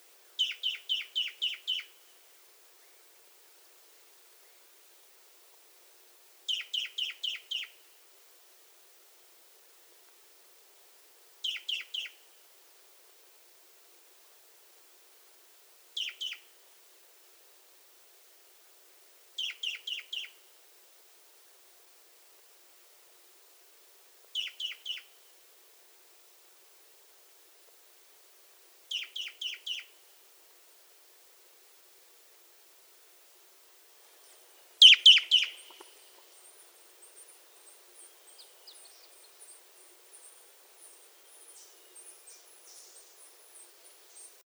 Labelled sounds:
Beautiful Jay (Cyanolyca pulchra)
- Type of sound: call